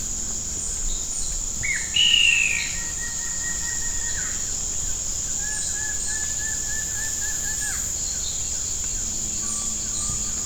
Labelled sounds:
Riparian Antbird (Cercomacroides fuscicauda)
- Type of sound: song
- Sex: male
- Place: CICRA, PE, Peru
- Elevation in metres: 350
- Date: 2007-06-11 09:00
- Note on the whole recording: Habitat: Bamboo/Carizzo. Weather: Warm, cloudy. Perch height: 2m. Distance to observer: 5m. Id-ed by: Voice. Sex of main vocalizer: M. Number vocalizing: 1